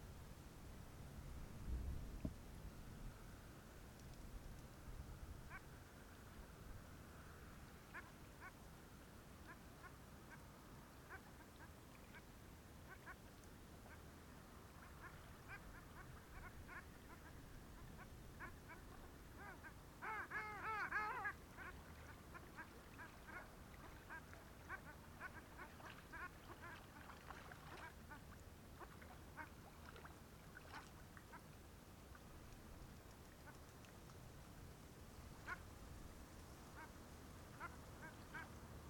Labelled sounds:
Long-tailed Duck (Clangula hyemalis)
- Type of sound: call